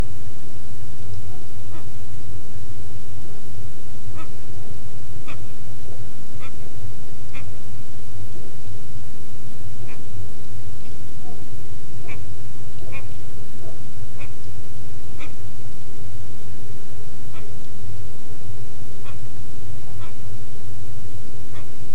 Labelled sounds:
Western Cattle Egret (Bubulcus ibis)
- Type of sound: nocturnal flight call
- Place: Solsonès (near Solsona), Lleida, Catalunya, Spain
- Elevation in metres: 700
- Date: 2021-03-14 23:00
- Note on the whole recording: Recorded using Song meter mini set up for NOCMIG night recording. Suburban habitat with groves and some fields